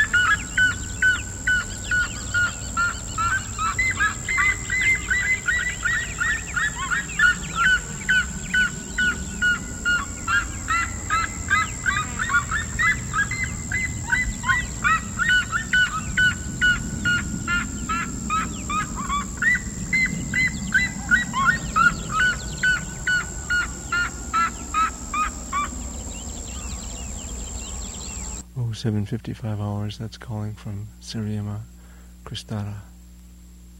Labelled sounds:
Red-legged Seriema (Cariama cristata)
- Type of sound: song